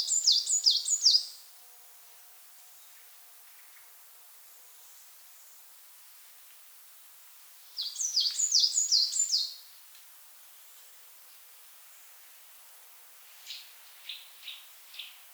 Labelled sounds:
Coal Tit (Periparus ater)